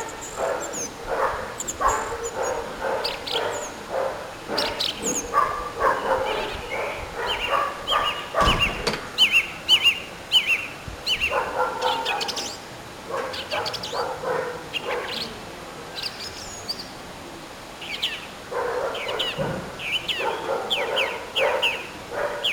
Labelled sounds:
Song Thrush (Turdus philomelos)
- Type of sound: song